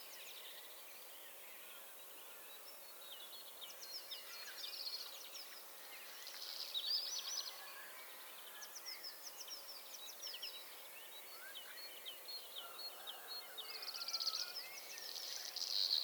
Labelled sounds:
Common Blackbird (Turdus merula)